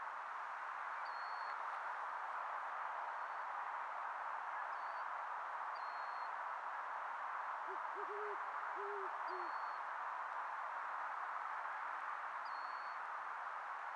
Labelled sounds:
Great Horned Owl (Bubo virginianus)
- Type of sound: song